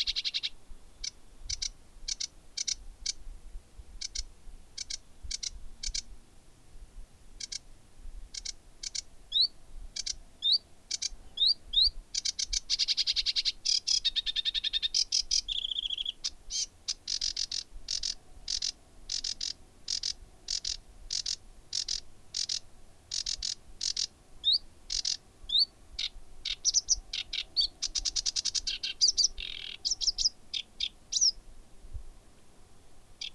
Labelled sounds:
Sedge Warbler (Acrocephalus schoenobaenus)